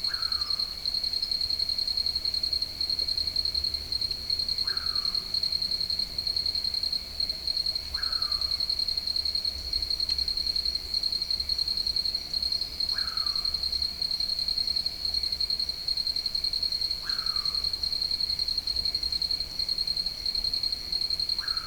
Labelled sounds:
Ocellated Poorwill (Nyctiphrynus ocellatus)
- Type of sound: song